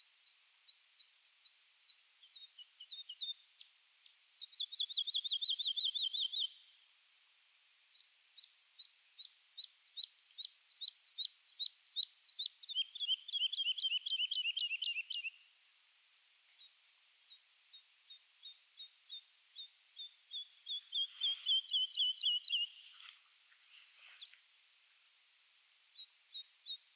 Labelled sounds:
Woodlark (Lullula arborea)
- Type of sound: flight song, song
- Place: Sobibór Forest, Włodawa, włodawski, lubelskie, Poland
- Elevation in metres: 170
- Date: 2021-05-28 00:40